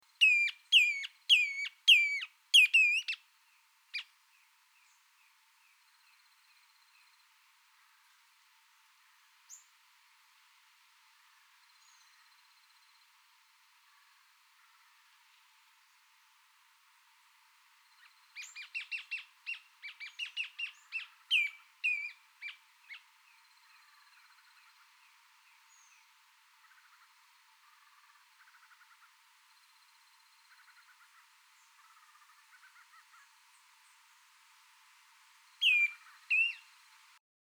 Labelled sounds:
Greenish Schiffornis (Schiffornis virescens)
- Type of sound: call, song
- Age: adult
- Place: Serra do Arrepio, Brazil
- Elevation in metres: 950
- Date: 2020-08-06 8:41